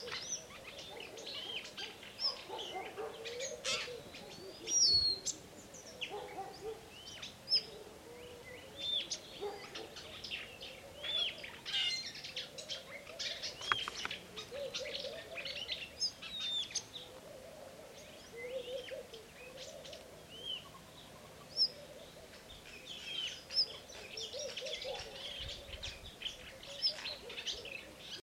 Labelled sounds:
Marsh Warbler (Acrocephalus palustris)
- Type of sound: song
- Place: Grahamstown, Western District, Eastern Cape, South Africa
- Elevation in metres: 320
- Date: 2014-03-16 15:30
- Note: No modification of the call. Found in thick trees in a suburban garden